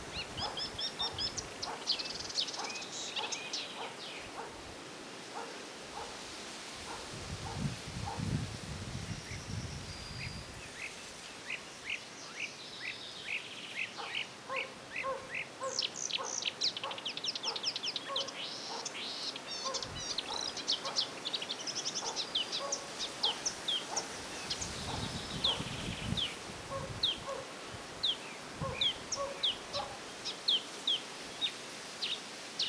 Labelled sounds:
Marsh Warbler (Acrocephalus palustris)
- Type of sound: call, song
- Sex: male
- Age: adult
- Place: Bratislava, Bratislava IV, Bratislavský kraj, Slovakia
- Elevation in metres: 140
- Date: 2023-06-24 10:30
- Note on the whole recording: one bird in the mixed riverine vegetation, medium wind, +20 degrees Celsius, high-passed